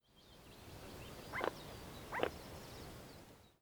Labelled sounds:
Mute Swan (Cygnus olor)
- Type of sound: call
- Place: Gmina Wyry (near Wyry), Powiat mikołowski, śląskie, Poland
- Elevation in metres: 260
- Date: 2020-05-07 18:41
- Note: Ponds in the forest, ZOOM H1n